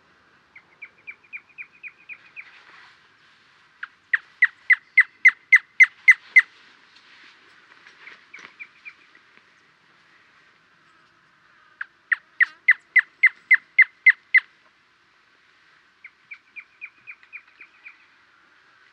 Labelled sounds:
Sandy Gallito (Teledromas fuscus)
- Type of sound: song